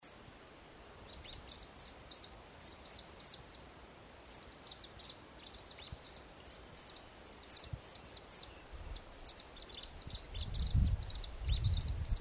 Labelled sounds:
Glossy Flowerpiercer (Diglossa lafresnayii)
- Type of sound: song
- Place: Bosque Protector Cooperativa Jima, Gualaquiza, Morona Santiago, Ecuador
- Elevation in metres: 3000
- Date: 2013-04-14 07:30